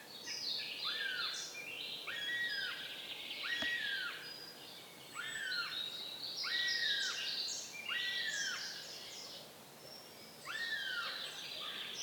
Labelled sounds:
Northern Goshawk (Accipiter gentilis)
- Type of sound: call, drumming
- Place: Kalmthout, Antwerpen, Vlaanderen, Belgium
- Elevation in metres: 20
- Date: 2020-04-24 00:00